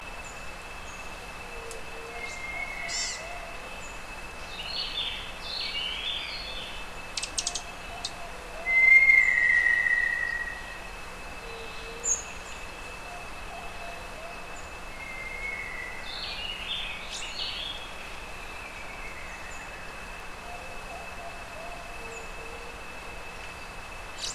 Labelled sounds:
Little Tinamou (Crypturellus soui)
- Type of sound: song
- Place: Campamento Río Lacandon, Chiapas, Mexico
- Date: 2003-04-08 17:00
- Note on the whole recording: ID certainty 100%. (Archiv. tape 162 side B track 16 seq. B)